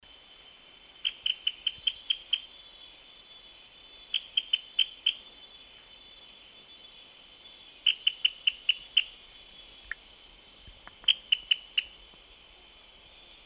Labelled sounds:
Scale-crested Pygmy Tyrant (Lophotriccus pileatus)
- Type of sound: call
- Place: Altos del Torreón, Altos de Cerro Azul, Panama
- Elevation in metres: 800
- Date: 2011-05-10